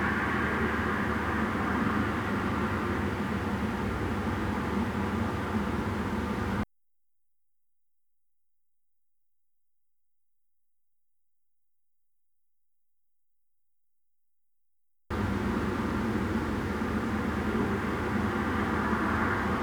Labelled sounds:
Eurasian Eagle-Owl (Bubo bubo)
- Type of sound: song